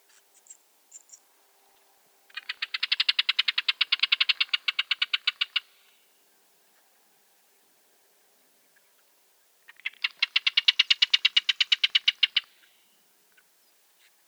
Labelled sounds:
Cactus Wren (Campylorhynchus brunneicapillus)